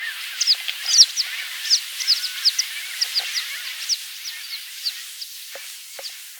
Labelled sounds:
Western Yellow Wagtail (Motacilla flava)
- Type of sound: flight call, migration call
- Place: Vauvert, Gard, Occitanie, France
- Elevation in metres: 0
- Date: 2017-04-17 14:00